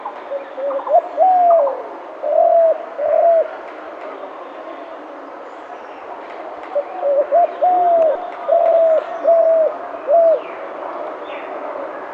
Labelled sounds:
Spotted Dove (Spilopelia chinensis)
- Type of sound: song
- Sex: male
- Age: adult
- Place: Potasali, India
- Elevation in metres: 110
- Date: 2024-02-14 13:00
- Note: two strophes of song